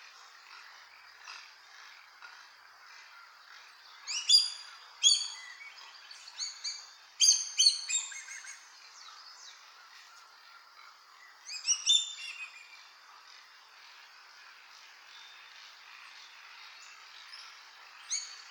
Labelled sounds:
Common Black Hawk (Buteogallus anthracinus)
- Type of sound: song